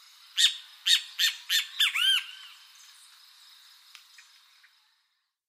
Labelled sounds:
Great Kiskadee (Pitangus sulphuratus)
- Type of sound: song
- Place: Reserva Ecológica de Guapi Açu (REGUA), RJ, Brazil
- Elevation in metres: 30
- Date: 2015-08-22 06:30